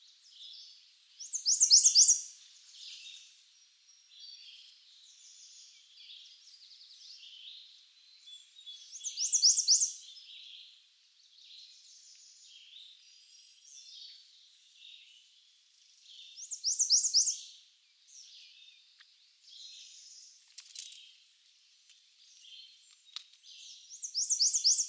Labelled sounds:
American Redstart (Setophaga ruticilla)
- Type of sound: song
- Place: United States Gill, Franklin, Massachusetts, United States
- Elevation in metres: 60
- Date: 2013-05-06 12:00